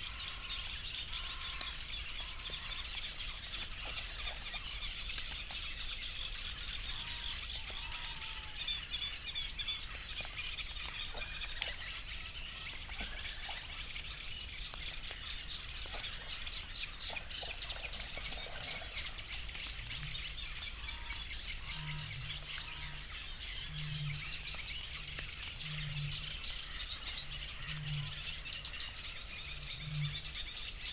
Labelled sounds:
Eurasian Bittern (Botaurus stellaris)
- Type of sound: song